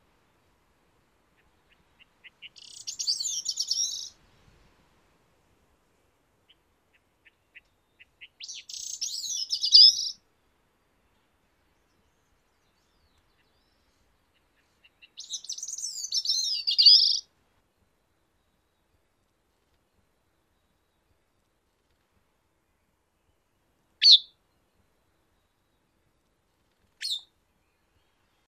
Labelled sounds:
Bicknell's Thrush (Catharus bicknelli)